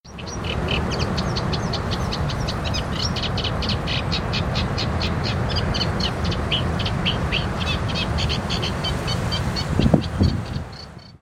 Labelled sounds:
Eurasian Reed Warbler (Acrocephalus scirpaceus)
- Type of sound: song
- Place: Moordrecht, Zuidplas, Zuid-Holland, Netherlands
- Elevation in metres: 0
- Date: 2015-05-26 10:30
- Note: Singuing individual in a little marsch area near a road. Displaying frequently and singing against another individual 5 meters away